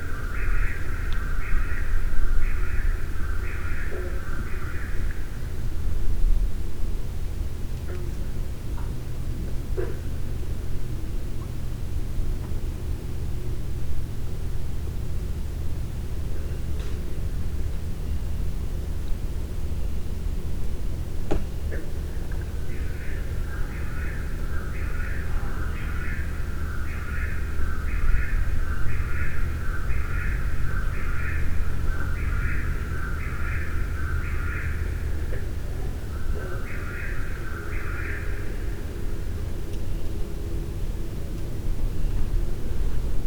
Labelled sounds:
Eastern Whip-poor-will (Antrostomus vociferus)